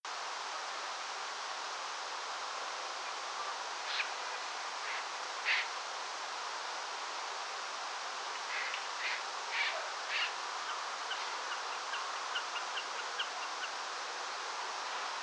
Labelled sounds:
Common Snipe (Gallinago gallinago)
- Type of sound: nocturnal flight call, song
- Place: Arnhem, Arnhem, Gelderland, Netherlands
- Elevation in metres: 10
- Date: 2019-04-16 22:45
- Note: above the city, not suitable for breeding